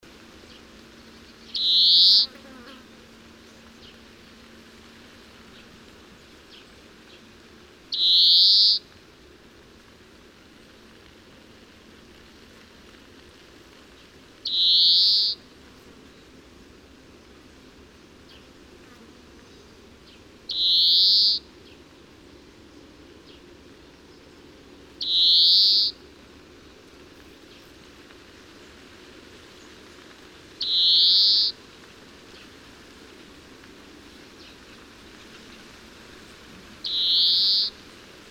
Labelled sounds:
European Greenfinch (Chloris chloris)
- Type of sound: call
- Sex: male
- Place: Embassament d'Utxesa-Secà, Segrià, Catalunya, Spain
- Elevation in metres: 150
- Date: 2017-08-04 10:00